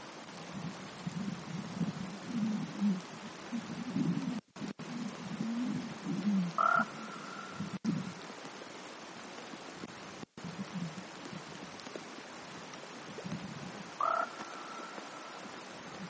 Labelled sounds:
Northern Raven (Corvus corax)
- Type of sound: call